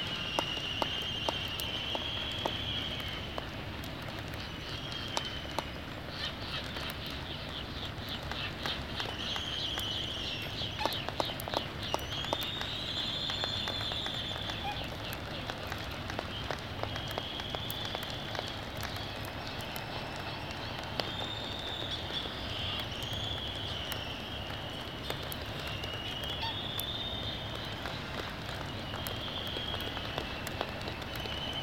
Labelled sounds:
Laysan Albatross (Phoebastria immutabilis)